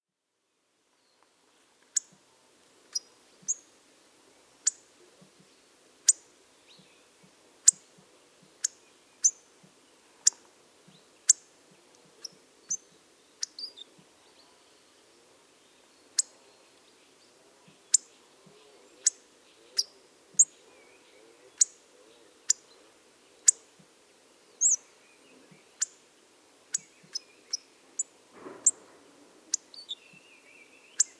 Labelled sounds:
Hawfinch (Coccothraustes coccothraustes)
- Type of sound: call
- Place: Boscochiesanuova, Verona, Veneto, Italy
- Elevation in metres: 1100
- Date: 2017-02-18 12:00